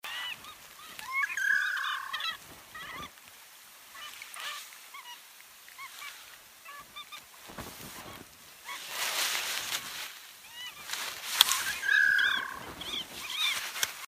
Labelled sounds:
Hooded Grebe (Podiceps gallardoi)
- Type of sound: song
- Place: Río Chico, Santa Cruz, Argentina
- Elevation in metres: 1000
- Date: 2017-01-15 19:00
- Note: A few individuals giving typical 'song' with cacophony of nest colony in background, singing bird about 40ft away. Amplified and high pass filter with Audacity